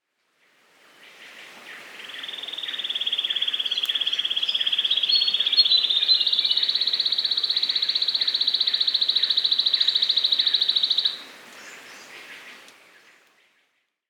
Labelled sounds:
White-winged Robin (Peneothello sigillata)
- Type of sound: song
- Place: near Kumul Lodge, Enga province, Papua New Guinea
- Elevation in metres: 2400
- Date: 2012-07-24 09:30
- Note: Trill